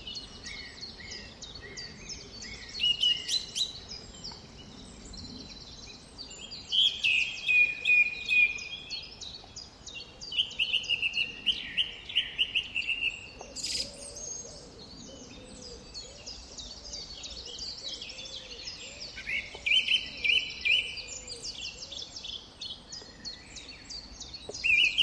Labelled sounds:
Song Thrush (Turdus philomelos)
- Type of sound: song